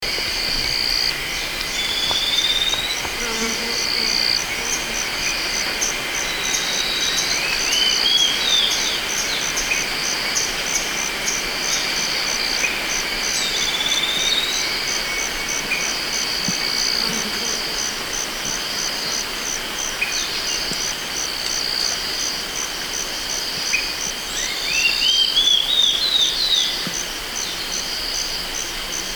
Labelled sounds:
Olivaceous Woodcreeper (Sittasomus griseicapillus)
- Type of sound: call, song
- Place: Manuripi, Departamento de Pando, Bolivia
- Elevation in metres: 260
- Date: 2019-08-20 14:16